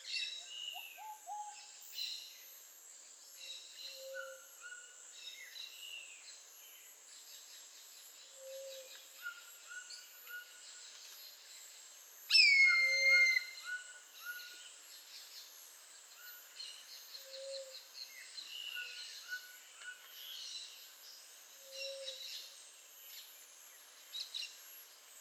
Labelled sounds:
Slate-colored Hawk (Buteogallus schistaceus)
- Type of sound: call